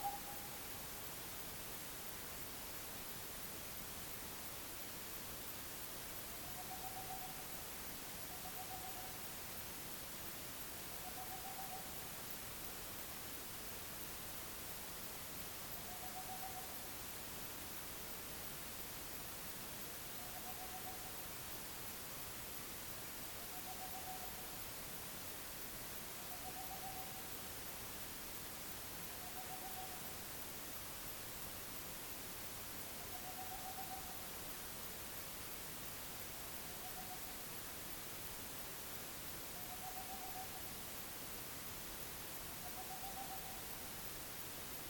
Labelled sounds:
Boreal Owl (Aegolius funereus)